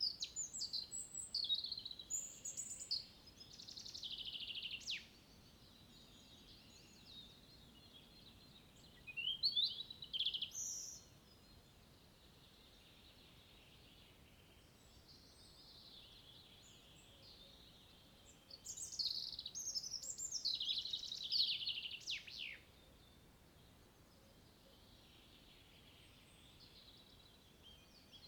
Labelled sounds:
European Robin (Erithacus rubecula)
- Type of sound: song